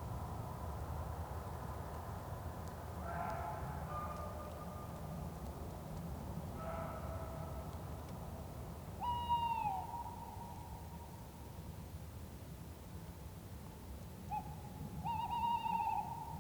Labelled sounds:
Tawny Owl (Strix aluco)